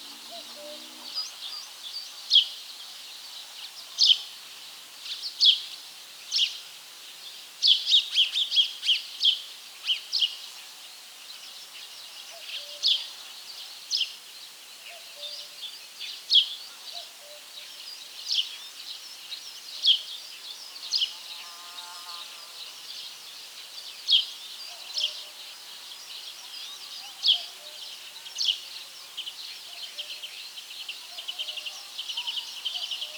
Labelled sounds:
Spanish Sparrow (Passer hispaniolensis)